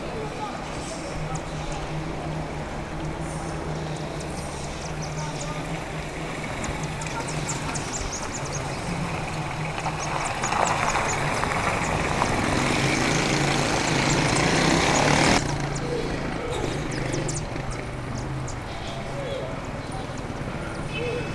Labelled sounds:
Sao Tome Spinetail (Zoonavena thomensis)
- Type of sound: flight call
- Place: Mé-Zóchi, São Tomé, Sao Tome
- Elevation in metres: 650
- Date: 2016-08-16 16:00